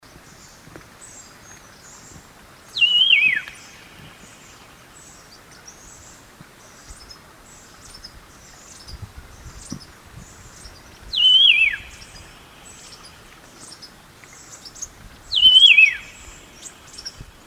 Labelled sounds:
Scaly Laughingthrush (Trochalopteron subunicolor)
- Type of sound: song
- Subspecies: subunicolor
- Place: Eaglenest Pass, Eaglenest WLS, Arunachal Pradesh, India
- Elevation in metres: 2800
- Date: 2017-05-03 13:00